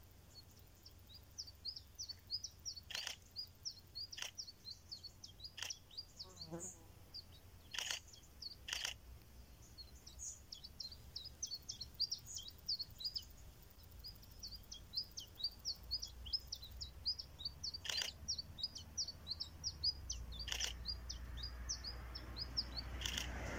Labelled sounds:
Common Chiffchaff (Phylloscopus collybita)
- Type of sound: song
- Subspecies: tristis
- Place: Radenac, Morbihan, Bretagne, France
- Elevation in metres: 100
- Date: 2020-11-08 14:00